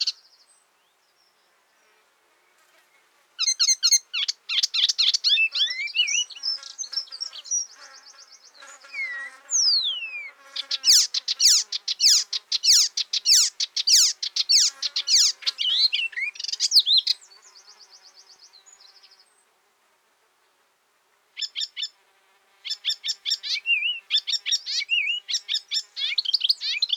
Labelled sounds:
Icterine Warbler (Hippolais icterina)
- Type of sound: song